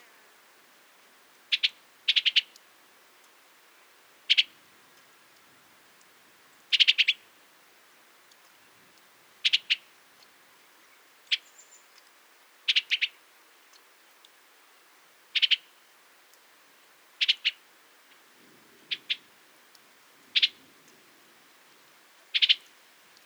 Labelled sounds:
Eastern Bluebird (Sialia sialis)
- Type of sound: call